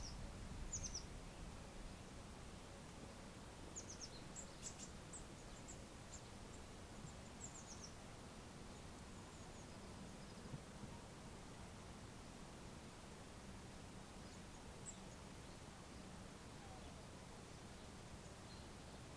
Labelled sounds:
Eurasian Blue Tit (Cyanistes caeruleus)
- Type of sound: call